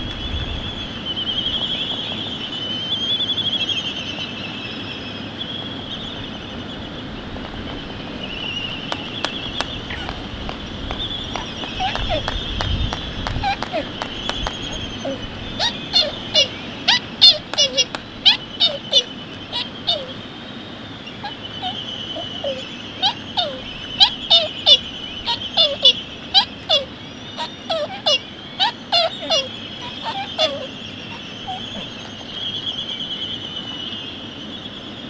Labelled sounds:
Laysan Albatross (Phoebastria immutabilis)